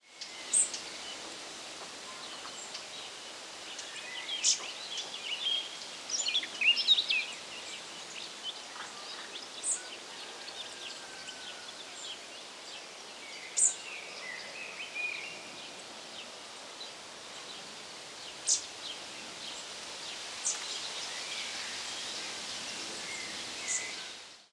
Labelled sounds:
Song Thrush (Turdus philomelos)
- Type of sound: begging call
- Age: juvenile
- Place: La Sauzière-Saint-Jean, Tarn, Occitanie, France
- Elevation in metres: 170
- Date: 2017-04-15 17:05